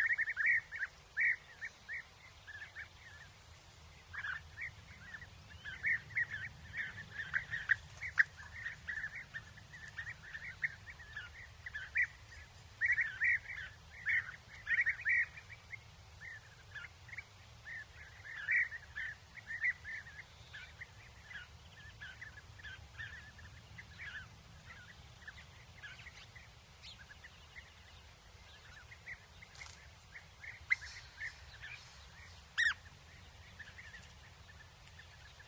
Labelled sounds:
European Bee-eater (Merops apiaster)